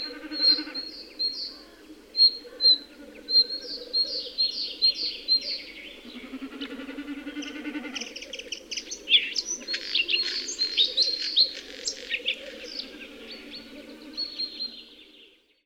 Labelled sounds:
Bluethroat (Luscinia svecica)
- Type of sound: song